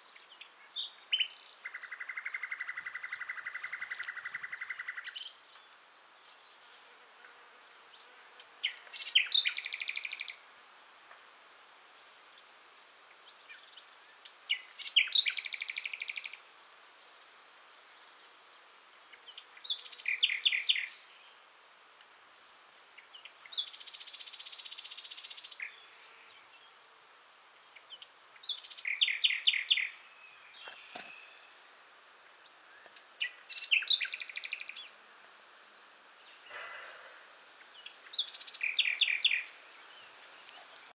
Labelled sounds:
Common Nightingale (Luscinia megarhynchos)
- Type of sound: song